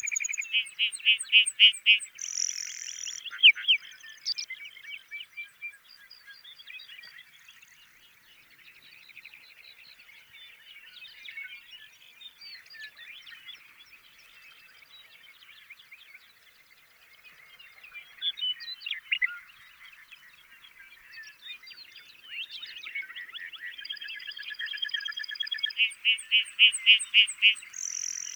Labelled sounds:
Lark Bunting (Calamospiza melanocorys)
- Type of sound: song